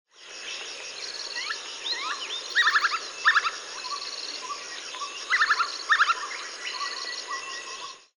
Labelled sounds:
Great Slaty Woodpecker (Mulleripicus pulverulentus)
- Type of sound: call
- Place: Kawag Danum, Sabah, Borneo, Malaysia
- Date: 2017-02-16 06:30